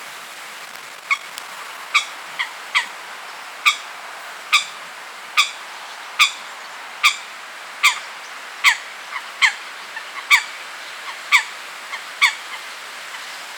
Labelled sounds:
Eurasian Coot (Fulica atra)
- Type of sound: call
- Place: Oberbipp, Wangen, Bern, Switzerland
- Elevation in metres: 460
- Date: 2015-06-22 23:15